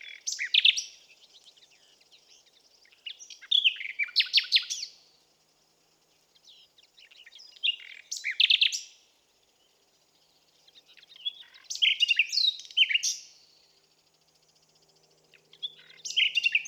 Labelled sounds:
Common Nightingale (Luscinia megarhynchos)
- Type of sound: song